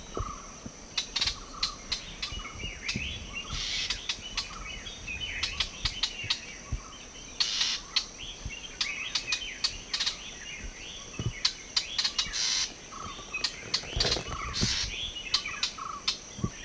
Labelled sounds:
Thick-billed Warbler (Arundinax aedon)
- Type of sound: call
- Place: Parison's tea estate, Thalapuzha 44, India
- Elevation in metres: 750
- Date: 2023-01-31 17:00